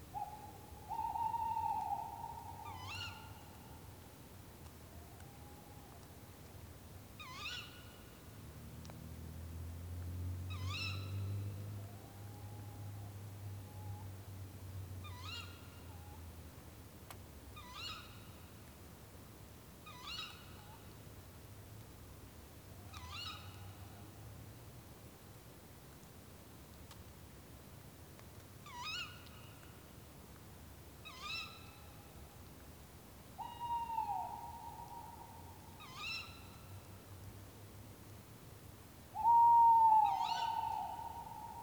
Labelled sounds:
Tawny Owl (Strix aluco)